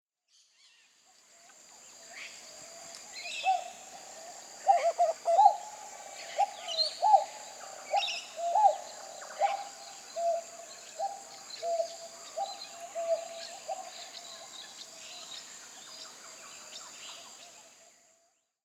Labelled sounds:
Bar-shouldered Dove (Geopelia humeralis)
- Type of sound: song
- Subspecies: inexpectata
- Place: Twelve Mile Lagoon, Lakefield National Park, Queensland, Australia
- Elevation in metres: 50
- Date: 2018-09-04 08:00